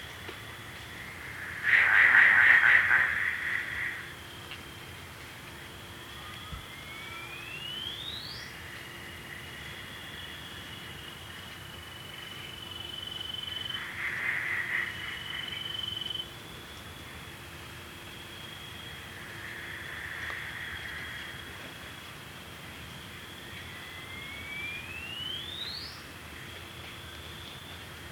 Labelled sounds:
Sickle-winged Guan (Chamaepetes goudotii)
- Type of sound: call